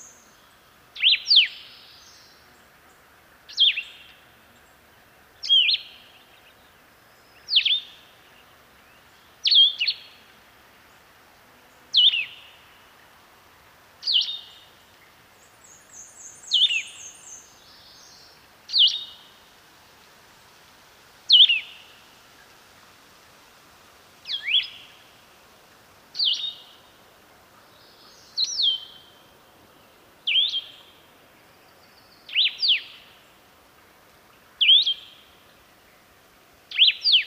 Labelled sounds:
Blue-headed Vireo (Vireo solitarius)
- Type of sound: song